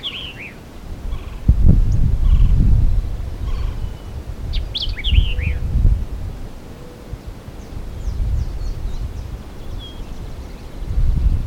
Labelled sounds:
White-eyed Vireo (Vireo griseus)
- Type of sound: song